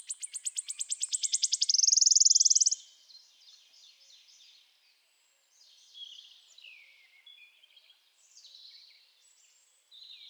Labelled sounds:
Wood Warbler (Phylloscopus sibilatrix)
- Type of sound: song